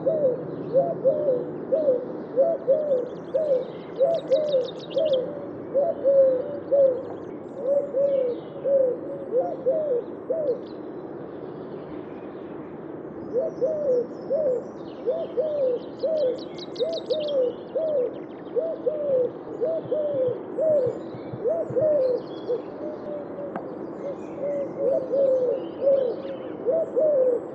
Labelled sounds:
Eurasian Collared Dove (Streptopelia decaocto)
- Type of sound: song
- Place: Hermeray, Yvelines, Île-de-France, France
- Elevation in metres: 140
- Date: 2020-02-23 08:30